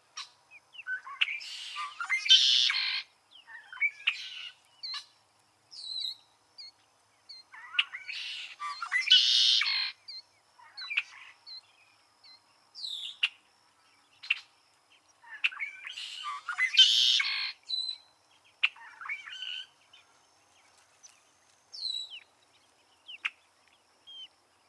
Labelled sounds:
Red-winged Blackbird (Agelaius phoeniceus)